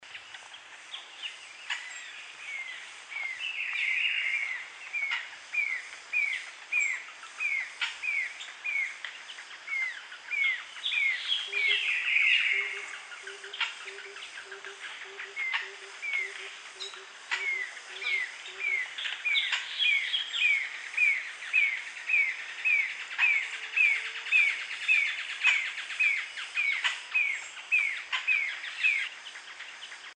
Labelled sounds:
Ihering's Antwren (Myrmotherula iheringi)
- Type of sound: song
- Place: Parque Estadual Chandless, Santa Rosa do Purus, Acre, Brazil
- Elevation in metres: 220
- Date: 2008-08-08 14:51
- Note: DCB 631-7b